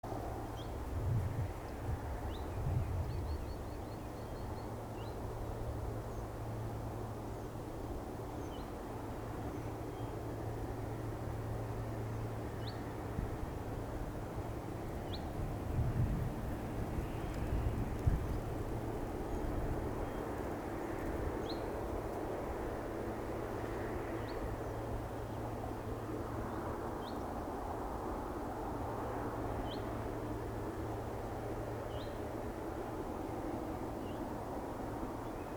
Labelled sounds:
Willow Warbler (Phylloscopus trochilus)
- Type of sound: call
- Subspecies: yakutensis
- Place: Noyabrsk, Gorod Noyabr'sk, Yamalo-Nenetskiy, Russian Federation
- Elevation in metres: 90
- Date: 2018-06-04 08:30